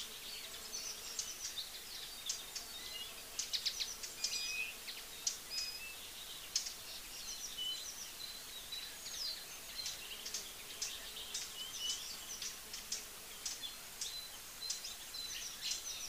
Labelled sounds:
Common Linnet (Linaria cannabina)